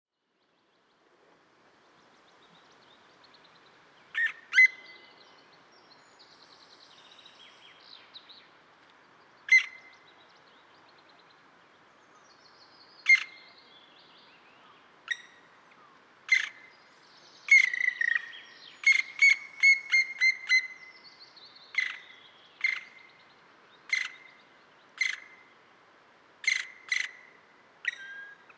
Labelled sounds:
Black Woodpecker (Dryocopus martius)
- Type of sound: begging call, call, flight call
- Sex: female, male
- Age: juvenile
- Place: Karlsborg, Västergötland, Sweden
- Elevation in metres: 90
- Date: 2016-05-22 10:23
- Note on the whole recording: Male and female at nest with almost fledged chicks. Strong wind!!